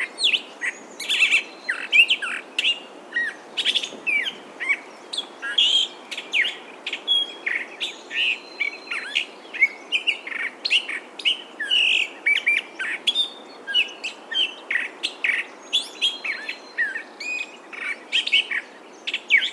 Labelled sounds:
Long-billed Thrasher (Toxostoma longirostre)
- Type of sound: song